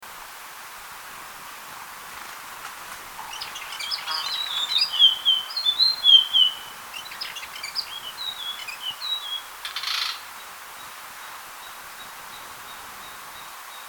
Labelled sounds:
Iringa Akalat (Sheppardia lowei)
- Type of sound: song
- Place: Uswun Unga Scarp Fores Nat Forest Reserve, above Uluti, Udzungwa Mts., Tanzania
- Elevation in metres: 1600
- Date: 2017-10-04 14:01
- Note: Same pair as XC429707, Probably same bird as XC417917